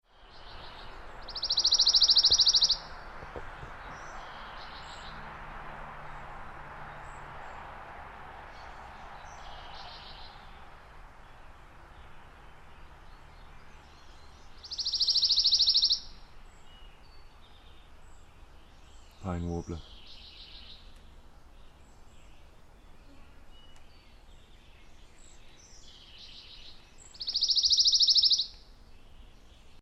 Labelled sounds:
Pine Warbler (Setophaga pinus)
- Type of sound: song
- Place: Pine Plains, Dutchess County, New York, United States
- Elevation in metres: 150
- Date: 2015-06-12 10:00